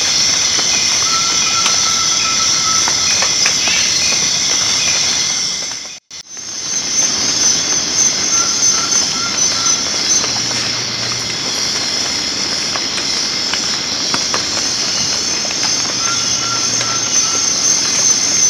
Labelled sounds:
Central American Pygmy Owl (Glaucidium griseiceps)
- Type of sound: song